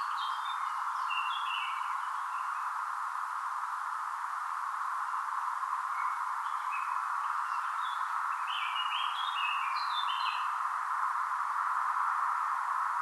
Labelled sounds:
Eurasian Blackcap (Sylvia atricapilla)
- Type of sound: song